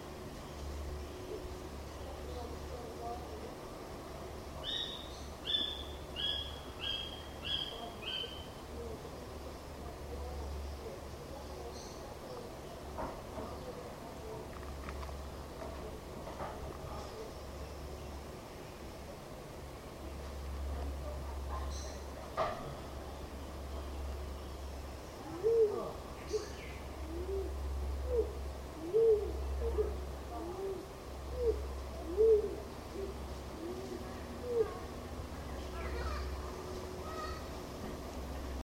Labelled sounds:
Rose-crowned Fruit Dove (Ptilinopus regina)
- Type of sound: call